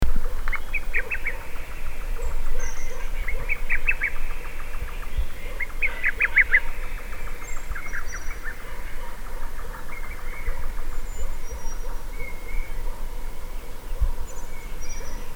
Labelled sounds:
Lesser Cuckoo (Cuculus poliocephalus)
- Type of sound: flight call, song
- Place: nr Wanmu Dujuanyan, east of Lijiang, Yunnan, China
- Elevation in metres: 2700
- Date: 2012-06-10 05:30
- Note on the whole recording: This bird was flying around and singing whilst still dark